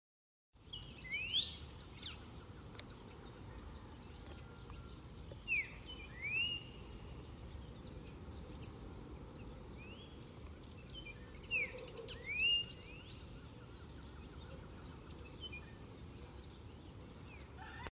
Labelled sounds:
Cinnamon-bellied Saltator (Saltator grandis)
- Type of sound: song
- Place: San Patricio, Cihuatlán, Jalisco, Mexico
- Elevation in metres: 30
- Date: 2020-05-03 08:30